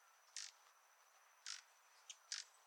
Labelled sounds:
Lesser Violetear (Colibri cyanotus)
- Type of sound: call
- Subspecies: cyanotus
- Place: Mindo, Cantón San Miguel de Los Bancos, Pichincha, Ecuador
- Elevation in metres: 1500
- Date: 2023-10-03 09:00
- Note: at feeder; while hovering/feeding; 3 harsh notes. other note is whitetip